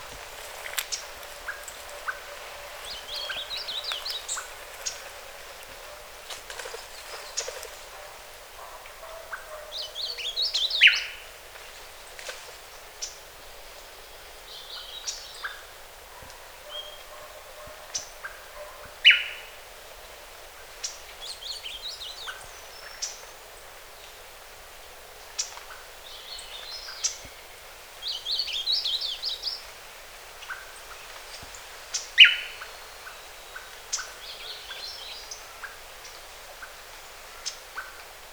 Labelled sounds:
Blackish-blue Seedeater (Amaurospiza moesta)
- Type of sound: song